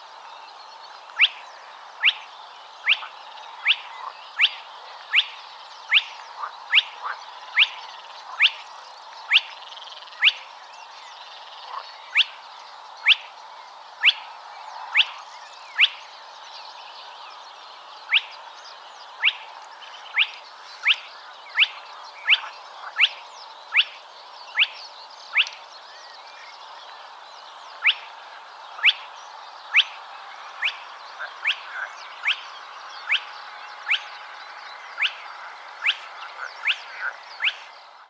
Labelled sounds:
Spotted Crake (Porzana porzana)
- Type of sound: song